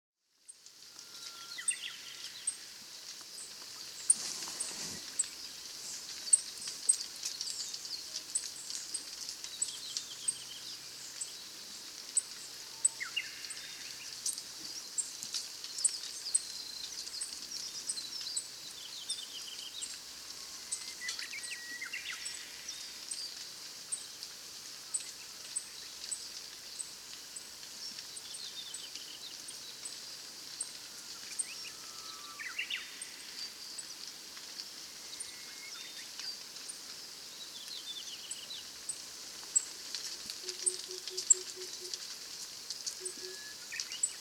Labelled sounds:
Grey Bunting (Emberiza variabilis)